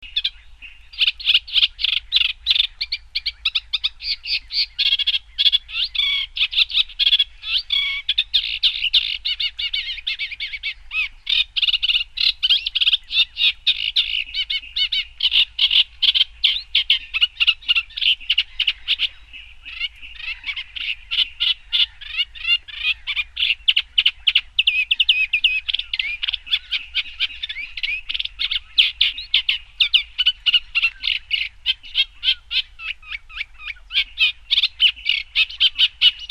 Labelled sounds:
Eurasian Reed Warbler (Acrocephalus scirpaceus)
- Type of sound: song
- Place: Säyhtee, Iitti, Finland
- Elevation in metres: 70
- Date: 1986-06-17